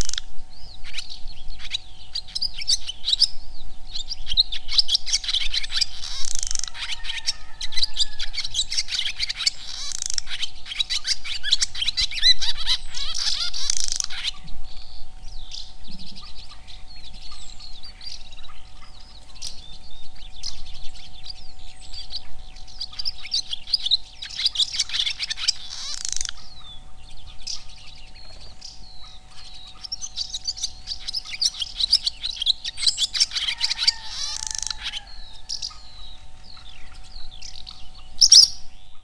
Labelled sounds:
Barn Swallow (Hirundo rustica)